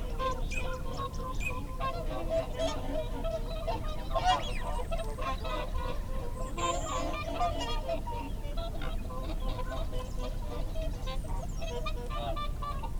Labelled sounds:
Whooper Swan (Cygnus cygnus)